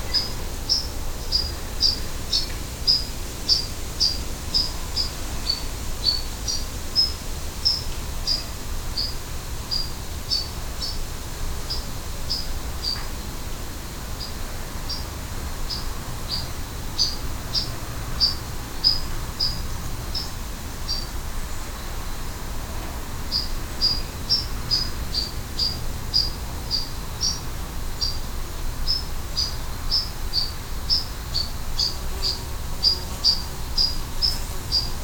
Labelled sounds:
European Pied Flycatcher (Ficedula hypoleuca)
- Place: Cuenca Alta del Manzanares (near Soto del Real), Madrid, Comunidad de Madrid, Spain
- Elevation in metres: 900
- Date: 2023-09-10 11:00